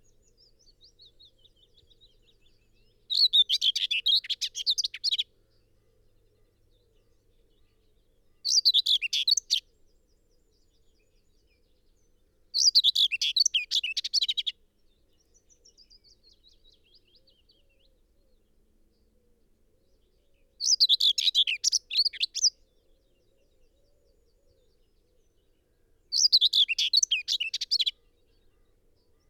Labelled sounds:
Common Whitethroat (Curruca communis)
- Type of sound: song